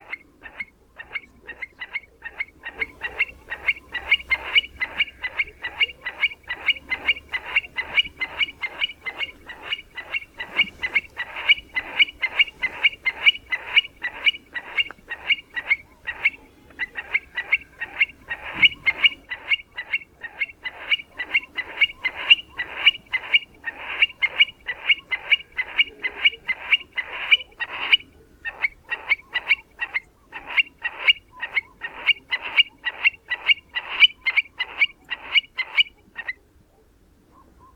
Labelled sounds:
Eurasian Stone-curlew (Burhinus oedicnemus)
- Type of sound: call
- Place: Manciano, Grosseto, Italy
- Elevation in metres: 250
- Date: 2009-12-09 20:30
- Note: a bisyllabic variant of gallop rhytm call (stimulated by playback)